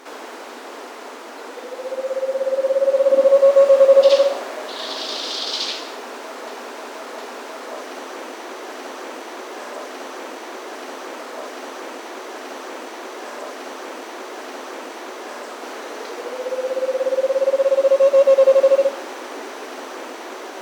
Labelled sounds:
Scaled Antpitta (Grallaria guatimalensis)
- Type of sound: song
- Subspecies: regulus
- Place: Tandayapa Bird Lodge, Pichincha, Ecuador
- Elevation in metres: 2000
- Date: 2002-11-24 00:00